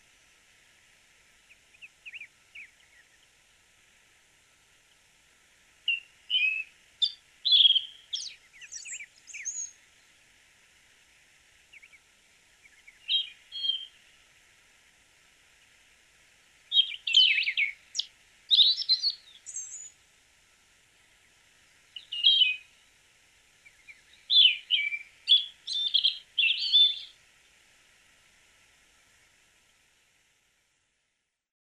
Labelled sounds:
Andean Slaty Thrush (Turdus nigriceps)
- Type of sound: song